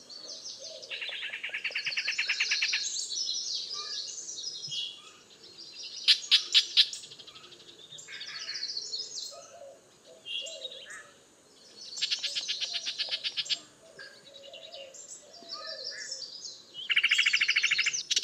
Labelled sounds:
Yellow-breasted Chat (Icteria virens)